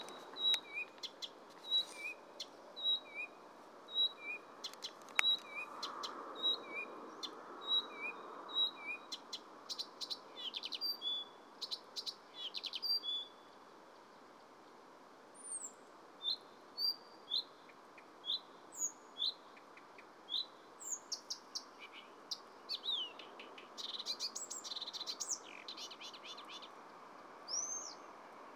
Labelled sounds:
Blyth's Reed Warbler (Acrocephalus dumetorum)
- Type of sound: song
- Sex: male
- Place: Slorene øst, Nordre Follo, Viken, Norway
- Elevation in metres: 40
- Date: 2022-06-19 01:55